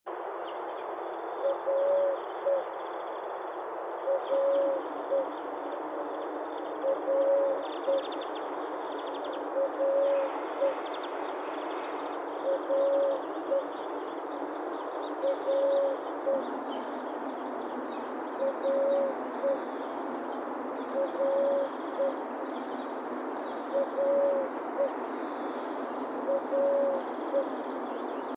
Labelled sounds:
Eurasian Collared Dove (Streptopelia decaocto)
- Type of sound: call
- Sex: male
- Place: parque del alamillo, sevilla, andalucía, Spain
- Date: 2015-04-06
- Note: Urban park with natural vegetation and two lagoons. Un parque periurbano con gran cantidad de vegetación autóptona y dos lagunas. Urban park with natural vegetation and two lagoons. Un parque periurbano con gran cantidad de vegetación autóptona y dos lagunas